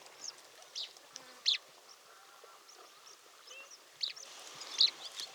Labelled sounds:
Richard's Pipit (Anthus richardi)
- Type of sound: flight call
- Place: Zereg, Khovd, Mongolia
- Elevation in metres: 1100
- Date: 2022-09-04 08:30